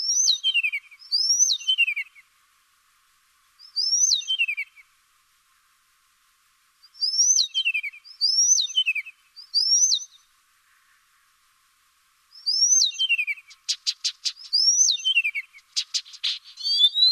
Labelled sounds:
Blyth's Reed Warbler (Acrocephalus dumetorum)
- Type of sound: song